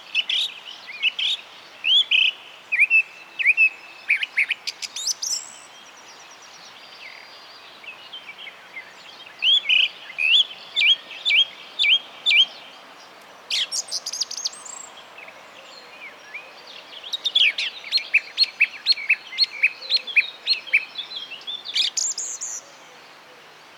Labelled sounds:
Song Thrush (Turdus philomelos)
- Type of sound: song